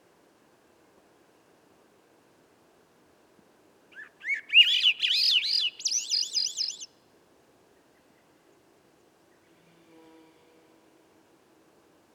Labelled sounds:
Swainson's Thrush (Catharus ustulatus)
- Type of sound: song